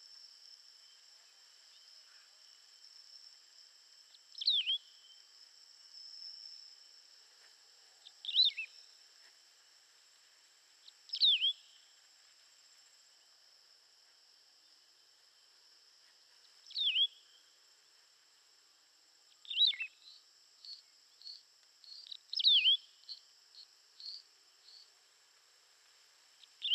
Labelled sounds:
Wedge-tailed Grass Finch (Emberizoides herbicola)